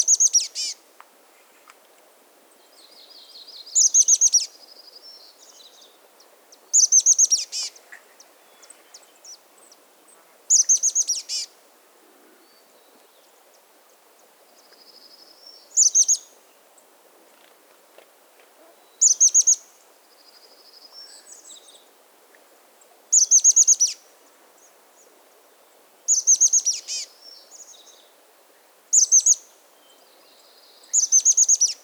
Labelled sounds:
Chestnut-backed Chickadee (Poecile rufescens)
- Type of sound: call
- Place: Skamania County, Washington, United States
- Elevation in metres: 1100
- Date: 2018-06-02 09:30